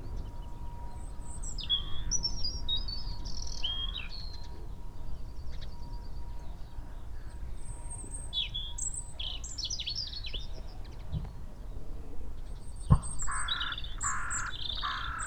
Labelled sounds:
European Robin (Erithacus rubecula)
- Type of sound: song